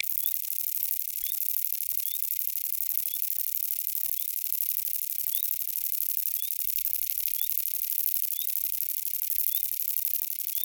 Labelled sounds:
Long-winged Conehead (Conocephalus fuscus)
- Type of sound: calling song
- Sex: male
- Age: adult
- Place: Barcelona, Riera Martes westl. Vic, Spain
- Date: 1979-09-10 10:30
- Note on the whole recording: Filename: codi7910.wav; light: sun; tape no.: U14r; singt in Sonne sitzend